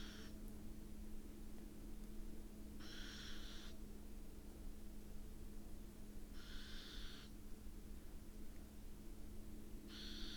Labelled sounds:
Little Owl (Athene noctua)
- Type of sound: call
- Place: Ryedale District (near Helperthorpe), North Yorkshire, England, United Kingdom
- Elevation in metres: 70
- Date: 2017-07-16 22:51